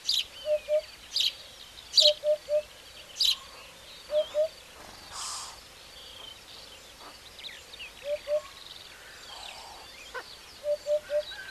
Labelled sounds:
Eurasian Hoopoe (Upupa epops)
- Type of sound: song